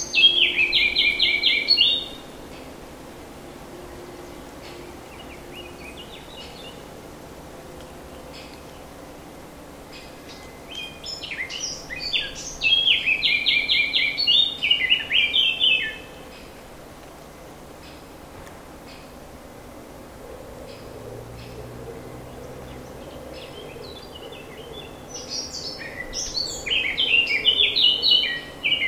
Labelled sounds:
Eurasian Blackcap (Sylvia atricapilla)
- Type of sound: song